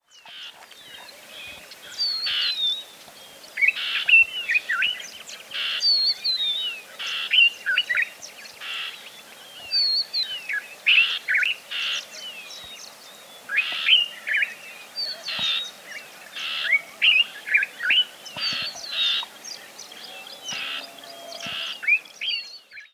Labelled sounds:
Common Whitethroat (Curruca communis)
- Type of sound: alarm call
- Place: Kroonstad, Northern Free State, Free State, South Africa
- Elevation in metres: 1300
- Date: 2019-03-16 06:00
- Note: Giving contact call from scattered bushes